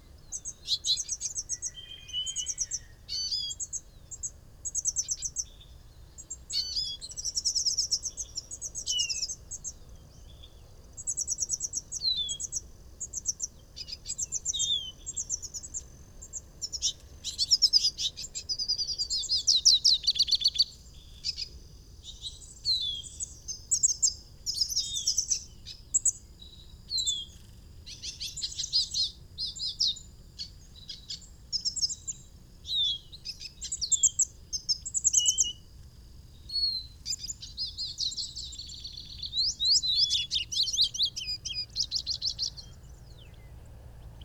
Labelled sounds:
Lesser Goldfinch (Spinus psaltria)